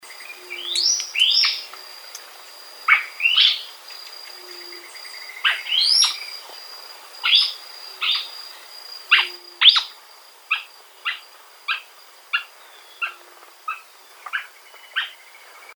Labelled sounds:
Chestnut-capped Piha (Lipaugus weberi)
- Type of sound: call, song
- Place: RNA Arrierito Anioqueño, Colombia
- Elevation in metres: 1800
- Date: 2013-03-19